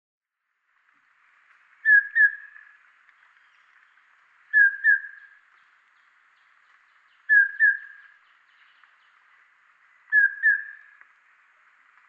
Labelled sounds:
Moustached Hawk-Cuckoo (Hierococcyx vagans)
- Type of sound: song
- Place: Lower Kinabatangan River, Sabah, Borneo, Malaysia
- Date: 2017-02-13 09:30